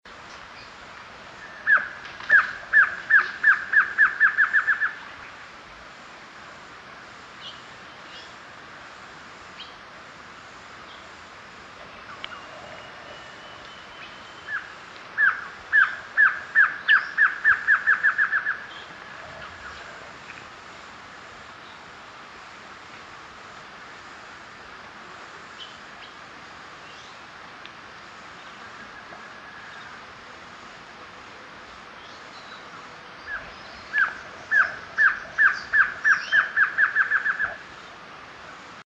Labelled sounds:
Glossy Antshrike (Sakesphorus luctuosus)
- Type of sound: song
- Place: Rio Itaueiras, Estreito, Maranhão, Brazil
- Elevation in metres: 150
- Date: 2004-05-06 10:31
- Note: DCB 475-5Aa